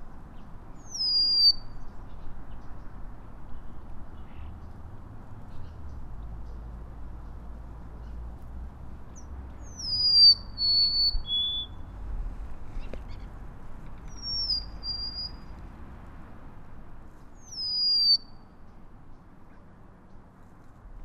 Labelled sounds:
Golden-crowned Sparrow (Zonotrichia atricapilla)
- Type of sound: individuals